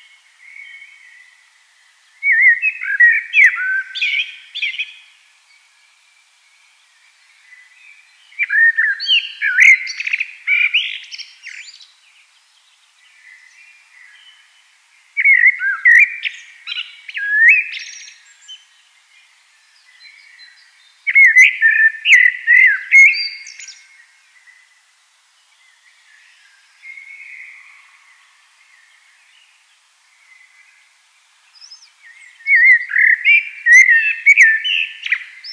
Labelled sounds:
Common Blackbird (Turdus merula)
- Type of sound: song